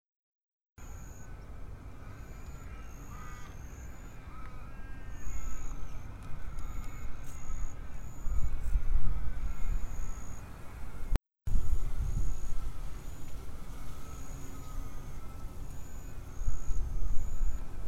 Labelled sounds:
Australian Raven (Corvus coronoides)
- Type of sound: call
- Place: Herdsman Lake, City of Stirling, Western Australia, Australia
- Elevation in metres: 10
- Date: 2021-04-09 16:00
- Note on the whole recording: Recording modified - silence approximately mid-way through recording indicates the point at which a portion of the original recording was removed due to very high winds and poor recording. A large number of birds, perhaps in excess of 40, calling as if agitated by a raptor. No raptor or source of agitation sighted. Weather warm and sunny, cloud cover minimal (<10%)